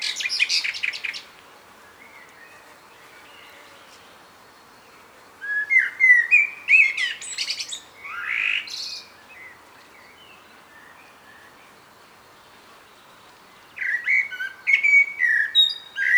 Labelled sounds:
Common Blackbird (Turdus merula)
- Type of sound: song